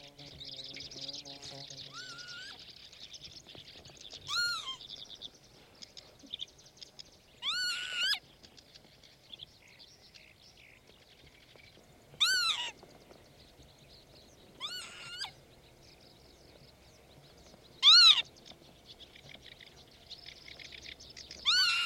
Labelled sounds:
Northern Lapwing (Vanellus vanellus)